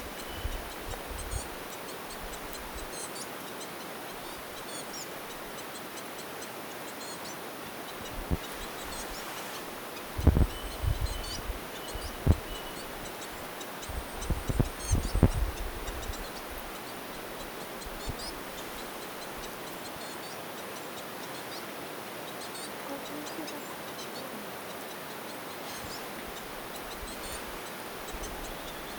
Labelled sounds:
Coal Tit (Periparus ater)
- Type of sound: call
- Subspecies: ptilosus
- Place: Taiwan, Kaohsiung City
- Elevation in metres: 2700
- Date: 2020-04-14 12:34